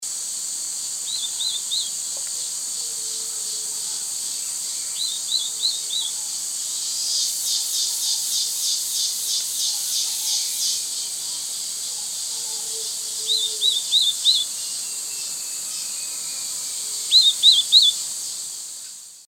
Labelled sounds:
Masked Gnatcatcher (Polioptila dumicola)
- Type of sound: song
- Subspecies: dumicola
- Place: Aquidauana, MS. Road to Barra Mansa, Brazil
- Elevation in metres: 174
- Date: 2000-01-12 09:20
- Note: Road to Barra Mansa. Dry forest. Male